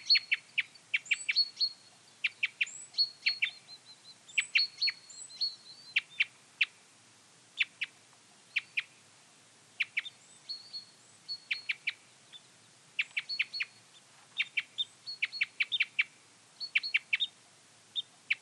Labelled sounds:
Parrot Crossbill (Loxia pytyopsittacus)